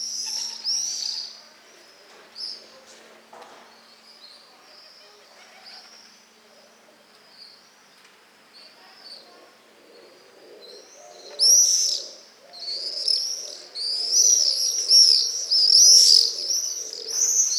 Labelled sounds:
Common Swift (Apus apus)